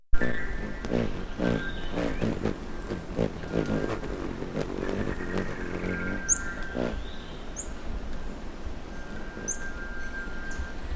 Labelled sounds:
Grey-chinned Hermit (Phaethornis griseogularis)
- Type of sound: flight call
- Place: Caracaraí, Roraima, Brazil
- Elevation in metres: 700
- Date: 2016-02-03 08:30